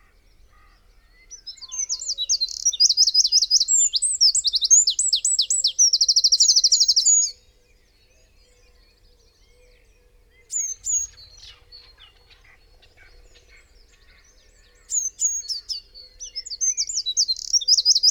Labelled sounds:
Eurasian Wren (Troglodytes troglodytes)